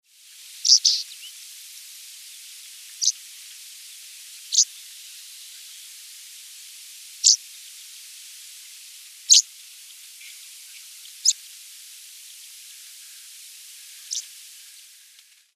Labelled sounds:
Correndera Pipit (Anthus correndera)
- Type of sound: song
- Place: El Porvenir, Tierra del Fuego, XII Region, Chile
- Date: 1999-11-13